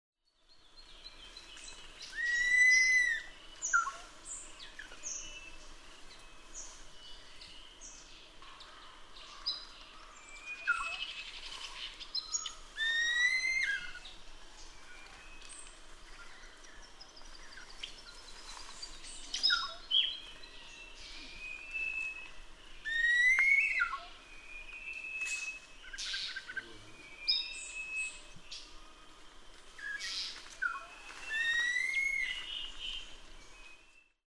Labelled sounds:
Buff-spotted Woodpecker (Pardipicus nivosus)
- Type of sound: call
- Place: The Neck, Bwindi NP, Kinkiizi, Kanungu, Western Region, Uganda
- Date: 2022-06-28 08:00